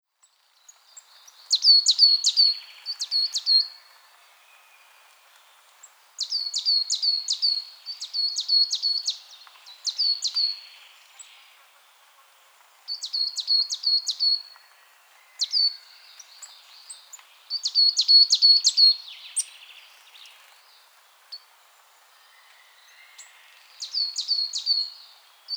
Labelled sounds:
Coal Tit (Periparus ater)
- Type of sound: song
- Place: Naturpark Stromberg-Heuchelberg, Baden-Württemberg, Germany
- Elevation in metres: 280
- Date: 2015-04-20
- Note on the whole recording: Two Coal Tits chasing each other, both singing. Mixed forest, noon